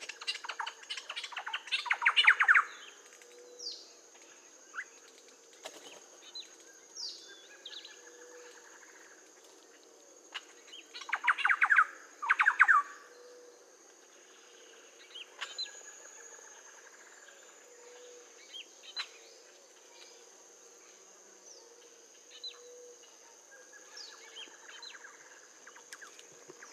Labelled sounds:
Thrush-like Wren (Campylorhynchus turdinus)